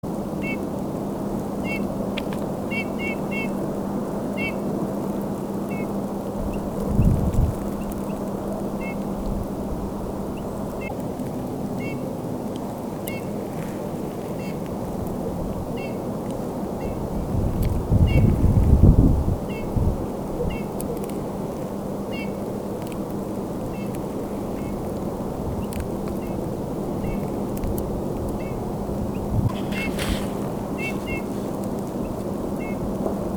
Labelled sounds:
Eurasian Bullfinch (Pyrrhula pyrrhula)
- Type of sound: call, trumpet
- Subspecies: pyrrhula
- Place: Cheboksary, gorod Cheboksary, Республика Чувашская - Чувашия, Russian Federation
- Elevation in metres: 190
- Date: 2015-01-02 10:00